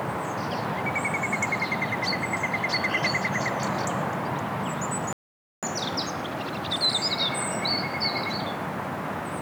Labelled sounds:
Eurasian Whimbrel (Numenius phaeopus)
- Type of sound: song
- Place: PN Ria Formosa, Lacém, Tavira, Faro, Portugal
- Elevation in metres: 0
- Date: 2019-10-27 07:42